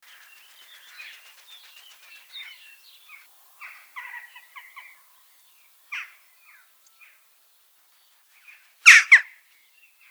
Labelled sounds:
Western Jackdaw (Coloeus monedula)
- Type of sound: begging call, call, flight call
- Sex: female, male
- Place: Thaining, Kirchturm St. Martin, Landsberg am Lech, Oberbayern, Bayern, Germany
- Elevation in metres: 700
- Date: 2018-06-10 06:27
- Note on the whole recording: same location and situation as in XC420339, XC422268 and XC422278. At the beginning and end of the recording adults are feeding their non fledged young ones in one nesting box